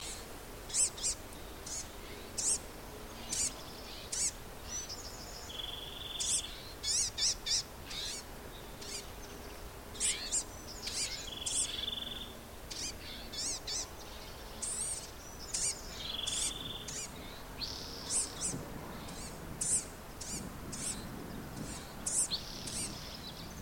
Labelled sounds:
Blue-grey Gnatcatcher (Polioptila caerulea)
- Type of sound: call
- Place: Grizzly Flats Road, Angeles National Forest, Los Angeles County, California, United States
- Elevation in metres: 1000
- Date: 2013-05-25 12:50
- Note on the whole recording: This was a family of blue-gray gnatcatchers. I saw begging behavior consisting of rapid wing flapping by perched birds directed toward an adult. The fledglings could fly and they were following the adult. There were four birds and at least two were fledglings (based on their behavior). Seen well. Not photographed. Recorded with an Olympus LS-10 equipped with a Sennheiser MKE-400 short shotgun microphone. I cropped the original file. Recorded about 0.75 miles up the Grizzly Flats Road from the Angeles Crest Highway in an area that burned extensively during the Station Fire in 2009. Chaparral in this area is recovering rapidly. In North America, Aphelocoma californica is known as the Western Scrub-Jay, not the California Scrub-Jay. It would be helpful if Xeno-Canto would adopt names for species established by the AOU and in widespread use in this hemisphere